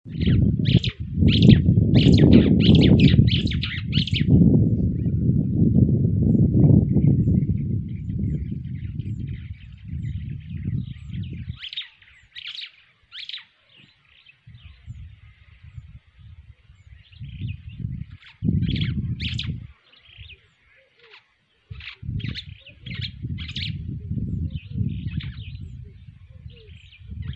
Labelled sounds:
White-browed Sparrow-Weaver (Plocepasser mahali)
- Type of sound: call
- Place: Mandegee farm, oloitoktok, Kenya
- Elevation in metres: 1500
- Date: 2022-04-11 17:19
- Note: at the nest site